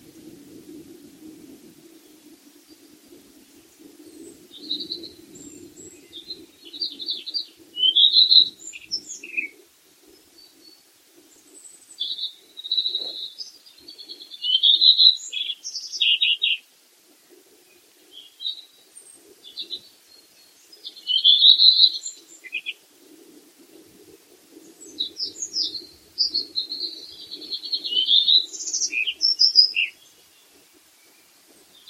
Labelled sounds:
Common Redstart (Phoenicurus phoenicurus)
- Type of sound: song